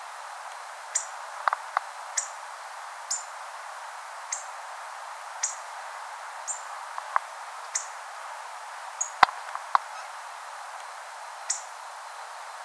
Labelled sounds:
Hawfinch (Coccothraustes coccothraustes)
- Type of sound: call
- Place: Rechka Mishiha village at Baikal Ringing Station, Tankhoy, Irkutsk, Russian Federation
- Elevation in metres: 461
- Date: 2018-05-26 16:35
- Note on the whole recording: Volume increase and high pass using Audacity. Also, have cut away noise